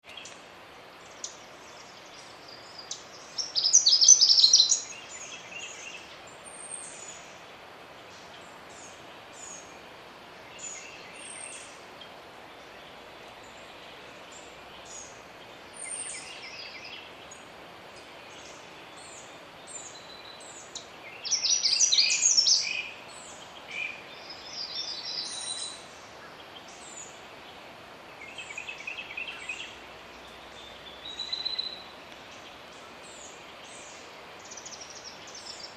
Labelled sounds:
Canada Warbler (Cardellina canadensis)
- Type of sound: song
- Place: Saluda Shoals Park, South Carolina, United States
- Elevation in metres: 100
- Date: 2007-05-04 09:30